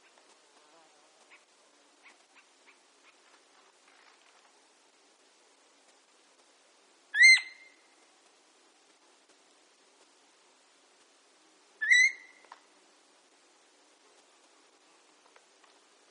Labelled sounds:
Canada Jay (Perisoreus canadensis)
- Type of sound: call